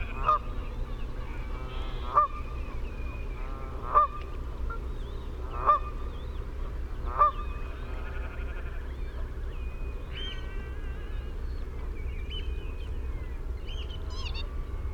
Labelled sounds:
Canada Goose (Branta canadensis)
- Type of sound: call